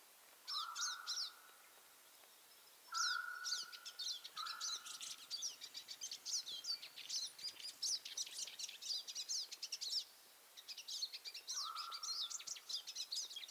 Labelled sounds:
Pine Siskin (Spinus pinus)